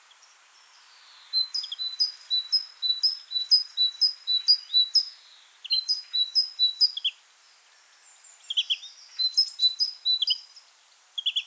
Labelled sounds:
Great Tit (Parus major)